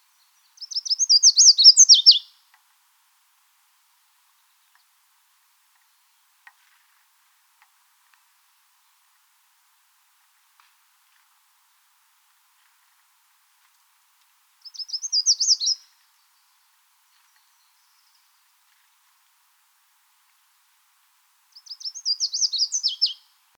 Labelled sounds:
Red-faced Warbler (Cardellina rubrifrons)
- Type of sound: song